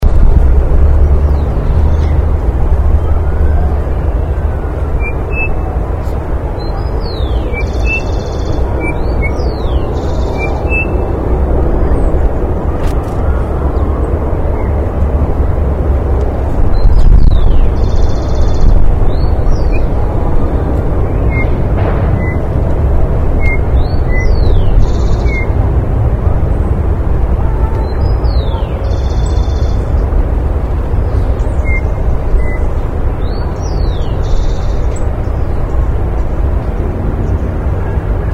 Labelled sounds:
Yellow-backed Oriole (Icterus chrysater)
- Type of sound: song
- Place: Jardin Botanico de Bogota, Colombia
- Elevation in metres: 2500
- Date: 2009-07-19 07:00